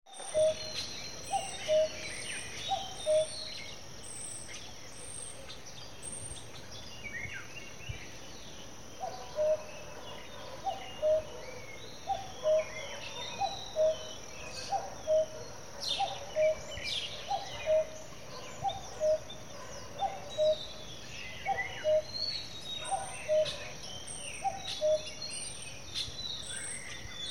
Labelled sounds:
Common Cuckoo (Cuculus canorus)
- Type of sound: song
- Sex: male
- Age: adult
- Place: Budgam, near railway station, Kashmir, India
- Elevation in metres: 1595
- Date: 2021-06-03 07:50
- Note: Singing from a poplar tree